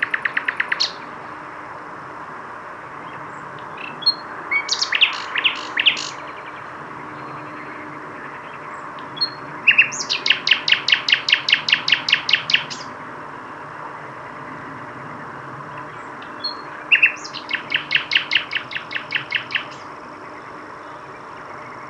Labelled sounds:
Common Nightingale (Luscinia megarhynchos)
- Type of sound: song